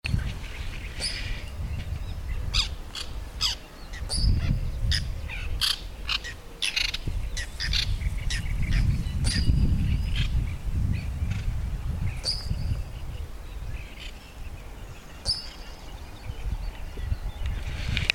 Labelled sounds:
White-winged Tern (Chlidonias leucopterus)
- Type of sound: flight call
- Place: Gmina Orońsko (near Orońsko), szydłowiecki, mazowieckie, Poland
- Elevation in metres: 170
- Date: 2015-05-27 18:00